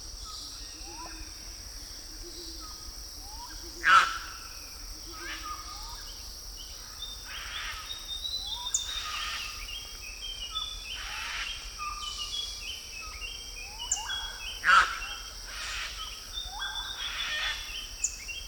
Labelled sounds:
Trumpet Manucode (Phonygammus keraudrenii)